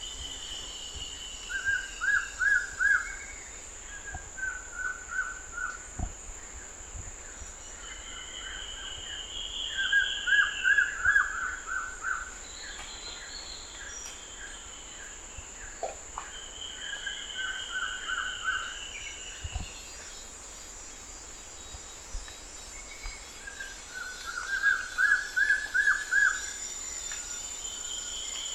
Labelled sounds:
Collared Trogon (Trogon collaris)
- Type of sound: song
- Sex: male
- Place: Caracaraí, Roraima, Brazil
- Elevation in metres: 100
- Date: 2016-01-22 09:00